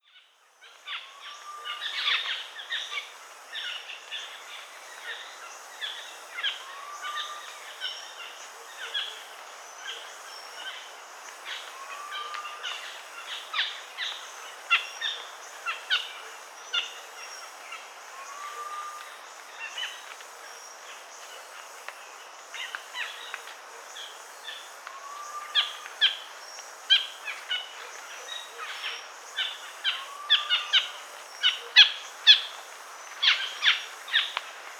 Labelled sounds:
Black Bulbul (Hypsipetes leucocephalus)
- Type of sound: call, song
- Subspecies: psaroides
- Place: Pothana, Annapurna (near Dhampus), Kaski, Gandaki Province, Nepal
- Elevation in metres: 2000
- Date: 2023-10-28 07:31
- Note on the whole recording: Likely 50+ birds present